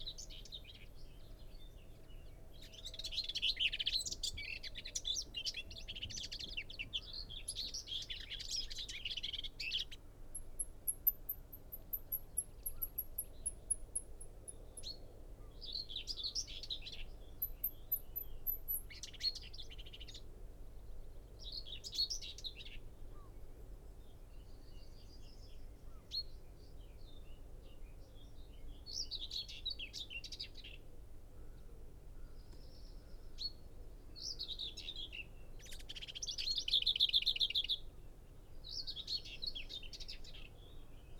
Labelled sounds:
Lesser Whitethroat (Curruca curruca)
- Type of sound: song, subsong
- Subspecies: curruca
- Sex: male
- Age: adult
- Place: Ryedale District, (near Weaverthorpe), North Yorkshire, England, United Kingdom
- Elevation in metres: 100
- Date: 2022-04-28 07:53